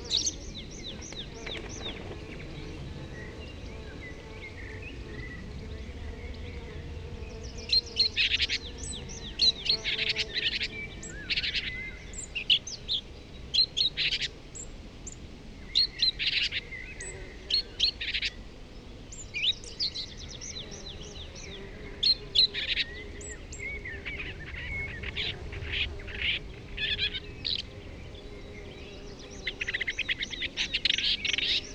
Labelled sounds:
Red-backed Shrike (Lanius collurio)
- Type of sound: song